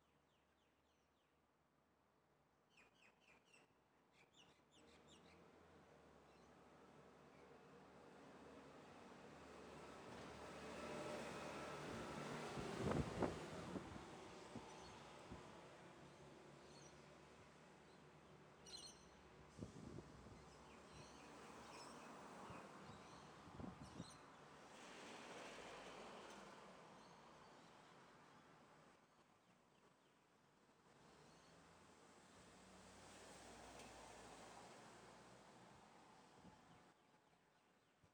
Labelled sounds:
Common Myna (Acridotheres tristis)
- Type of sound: song